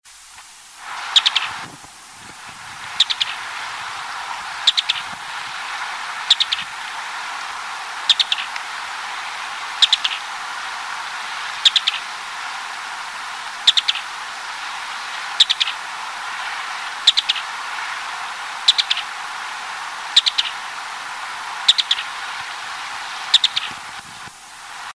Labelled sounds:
Zimmer's Tapaculo (Scytalopus zimmeri)
- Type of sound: song
- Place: Sierra de Santa Victoria, Salta, Argentina
- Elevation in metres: 4400
- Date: 2007-11-05 02:00
- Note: Grabado en el Arroyo Roca Negra, en un bosquecito de Polylepis